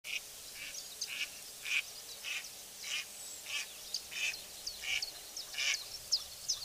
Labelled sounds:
Mallard (Anas platyrhynchos)
- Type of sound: flight call
- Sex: female
- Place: brazo del este, sevilla, andalucía, Spain
- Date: 2016-01-22